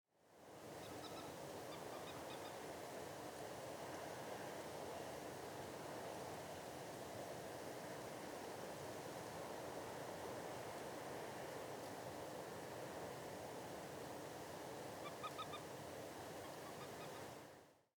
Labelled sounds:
Common Moorhen (Gallinula chloropus)
- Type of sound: nocturnal flight call
- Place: Cordes-sur-Ciel, Tarn, Occitanie, France
- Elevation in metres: 280
- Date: 2022-02-20 23:35
- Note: High-pass filtered. hd-p2 + 30cm eo parabola + clippy xlr em272